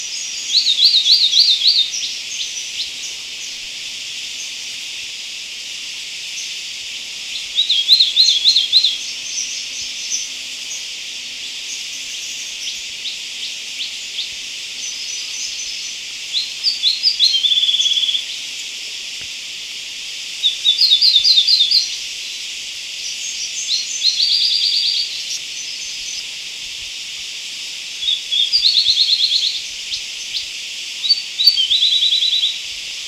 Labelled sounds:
White-spectacled Warbler (Phylloscopus intermedius)
- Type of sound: song
- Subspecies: ocularis
- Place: Mount Lang Bian, Lạc Dương, Lâm Đồng, Vietnam
- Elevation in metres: 1900
- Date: 2018-03-29 10:00
- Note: One in middle storey of broadlef forest along summit trail to Mount Langbian Peak